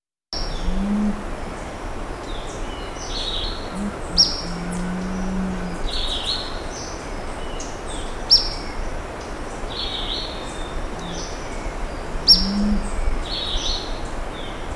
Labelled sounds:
Salvin's Curassow (Mitu salvini)
- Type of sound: song
- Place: Territorio Kofán, Ipiales, Nariño, Colombia
- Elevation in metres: 800